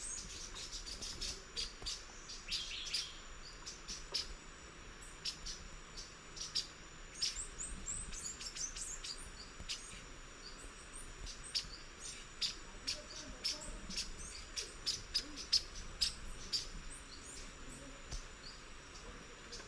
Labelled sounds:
Dusky-faced Tanager (Mitrospingus cassinii)
- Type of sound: song